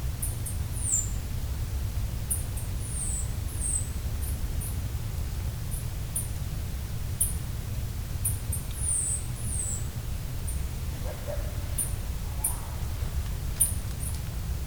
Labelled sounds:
Pectoral Sparrow (Arremon taciturnus)